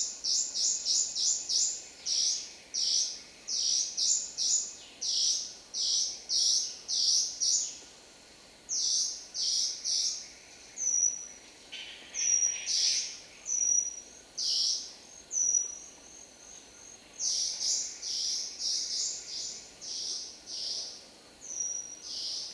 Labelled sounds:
White-crowned Forktail (Enicurus leschenaulti)
- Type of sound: call